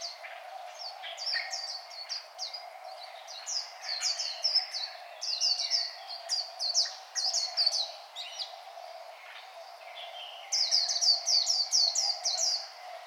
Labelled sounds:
Swinhoe's White-eye (Zosterops simplex)
- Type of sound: dawn song